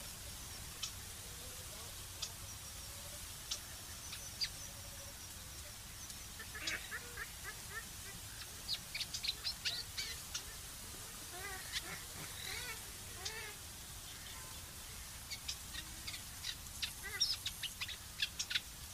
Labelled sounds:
African Reed Warbler (Acrocephalus baeticatus)